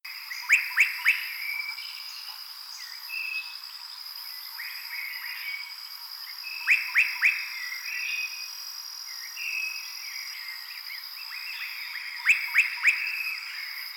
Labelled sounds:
Fülleborn's Boubou (Laniarius fuelleborni)
- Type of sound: song
- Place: Vikongwa camp and general area, Ndundulu, Udzungwa Mts, Tanzania
- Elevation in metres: 1380
- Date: 2018-11-01 08:54